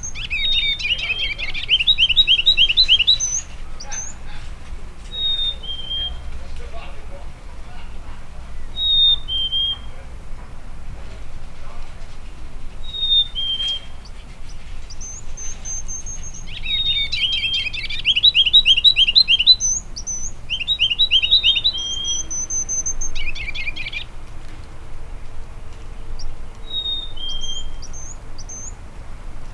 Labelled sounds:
Black-capped Chickadee (Poecile atricapillus)
- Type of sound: song